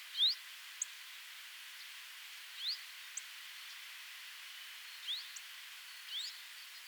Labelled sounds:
Common Rosefinch (Carpodacus erythrinus)
- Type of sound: call
- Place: Baikal Ringing Station, Tankhoy, Irkutsk, Russian Federation
- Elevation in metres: 440
- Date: 2018-05-17 06:17